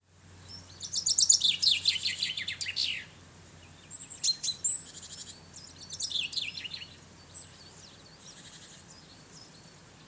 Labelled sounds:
Common Chaffinch (Fringilla coelebs)
- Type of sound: call, song
- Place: Verrayes, Valle d'Aosta, Valle d'Aosta, Italy
- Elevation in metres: 1500
- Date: 2021-02-27 09:37